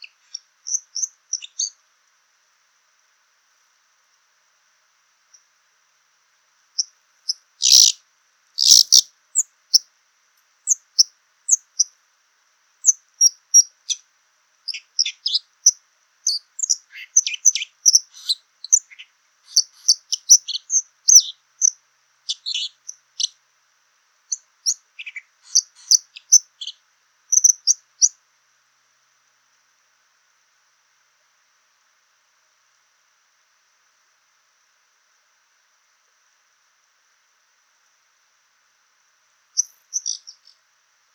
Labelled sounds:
White-throated Dipper (Cinclus cinclus)
- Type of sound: song